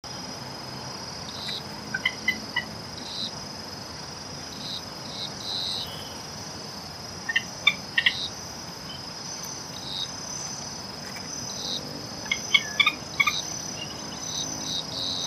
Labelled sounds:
Blackish Rail (Pardirallus nigricans)
- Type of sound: call, song
- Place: Piscicultura - Goiânia, Goiânia, Goiás, Brazil
- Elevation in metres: 700
- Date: 2017-09-29 07:55